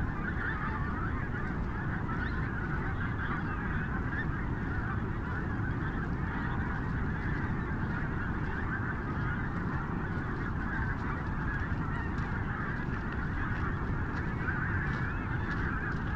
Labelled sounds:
Pink-footed Goose (Anser brachyrhynchus)